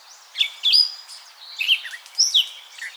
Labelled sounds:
Grey Catbird (Dumetella carolinensis)
- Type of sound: song
- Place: Billings, Yellowstone County, Montana, United States
- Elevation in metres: 950
- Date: 2015-06-13 07:50